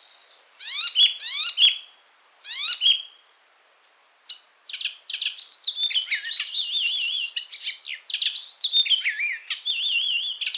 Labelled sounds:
Icterine Warbler (Hippolais icterina)